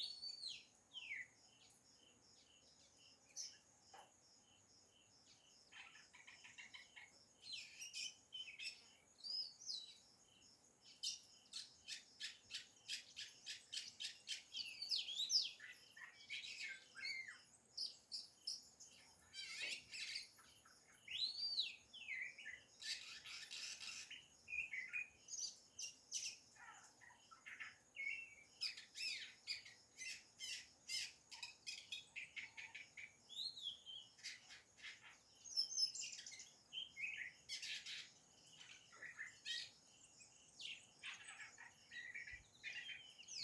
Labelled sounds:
Mocking Cliff Chat (Thamnolaea cinnamomeiventris)